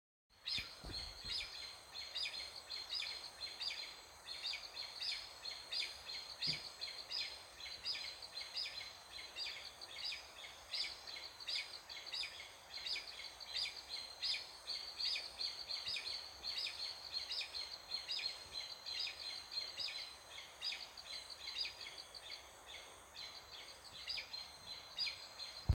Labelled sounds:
African Pied Hornbill (Lophoceros fasciatus)
- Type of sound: call
- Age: adult
- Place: Biruwe, North-Kivu, Congo (Democratic Republic)
- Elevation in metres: 600
- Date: 2021-02-10 09:00
- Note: The call was recorded in the Nkuba Conservation Area. The closest bird was perched on the top of a tree, the other was further away in a tree. After the recording they flew off and met each other in the air. On the background you hear the sound of a river